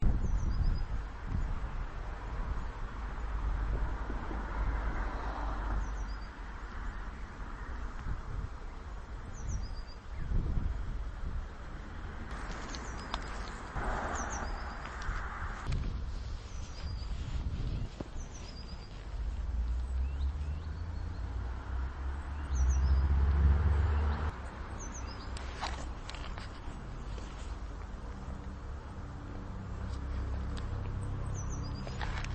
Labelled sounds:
Eurasian Blue Tit (Cyanistes caeruleus)
- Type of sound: song
- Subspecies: caeruleus
- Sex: male
- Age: adult
- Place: Gmina Kęty (near Kęty), Powiat oświęcimski, Małopolskie, Poland
- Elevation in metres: 280
- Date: 2022-02-18 12:20